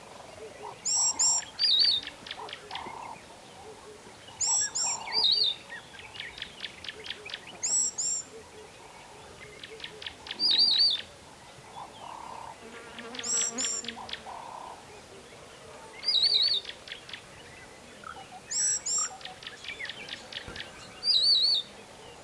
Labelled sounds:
Northern Black Flycatcher (Melaenornis edolioides)